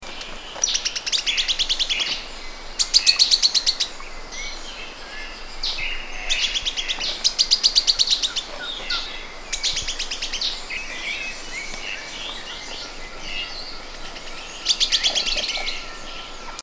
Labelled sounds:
Mottle-cheeked Tyrannulet (Phylloscartes ventralis)
- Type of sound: canto
- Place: Trilha do Portal do Céu, Patrimonio da Penha-ES, Espírito Santo, Brazil
- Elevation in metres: 850
- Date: 2016-09-30 08:25
- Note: remarks:2 casais; habitat:Mata Atlântica; recorder:Sony PCM-M10; microphone:Sennheiser ME-066; volume setting:6.; weather:Nublado